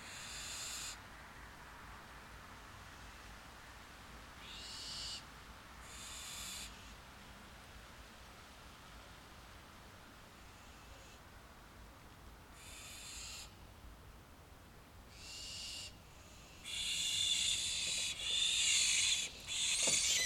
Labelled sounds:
Western Barn Owl (Tyto alba)
- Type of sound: begging call